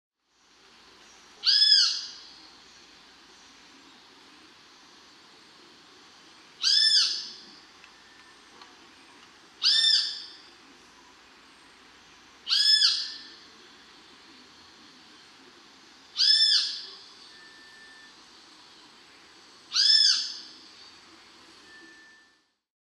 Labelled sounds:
Great Kiskadee (Pitangus sulphuratus)